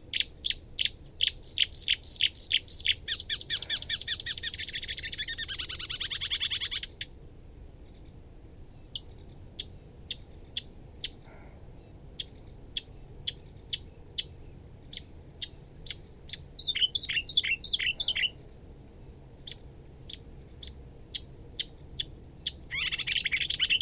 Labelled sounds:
Marsh Warbler (Acrocephalus palustris)
- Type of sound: song